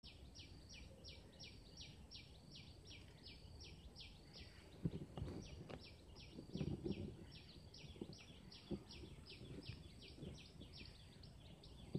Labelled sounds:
Common Tailorbird (Orthotomus sutorius)
- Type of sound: call
- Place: IIT Guwahati Helipad (near Guwahati), Kamrup, Assam, India
- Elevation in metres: 60
- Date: 2017-07-30 09:00
- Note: The bird is omipresent in the area